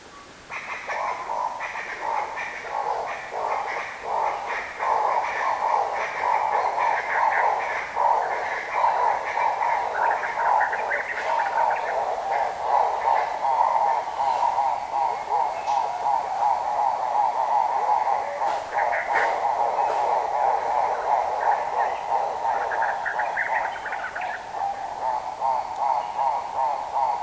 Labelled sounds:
Livingstone's Turaco (Tauraco livingstonii)
- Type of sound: call
- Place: Suni camp, Chita Forest, southern Udzungwa Scarp, Tanzania
- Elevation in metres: 1502
- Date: 2019-07-15 07:17